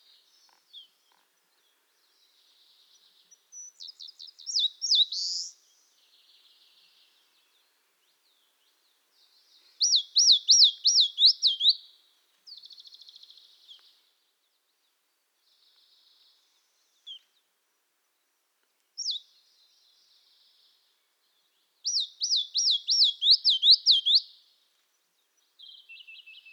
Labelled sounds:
Eastern Crowned Warbler (Phylloscopus coronatus)
- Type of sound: song